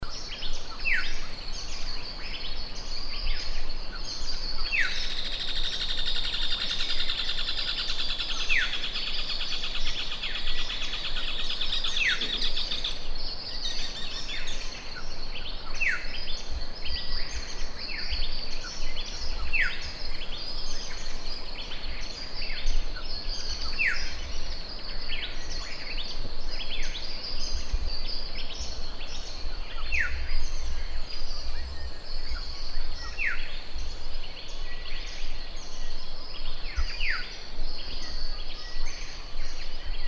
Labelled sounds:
Forest Kingfisher (Todiramphus macleayii)
- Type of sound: call
- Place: Wooroonooran, Cairns Regional, Queensland, Australia
- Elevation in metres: 360
- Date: 2010-10-12 06:30
- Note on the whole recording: A rattling sound